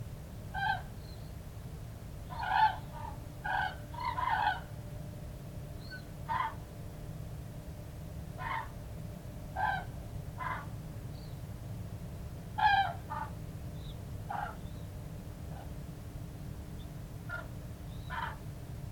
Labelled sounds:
Common Crane (Grus grus)
- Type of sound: flight call, nocturnal flight call
- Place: Châlons-en-Champagne, Marne, Grand Est, France
- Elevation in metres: 90
- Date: 2018-11-15 00:30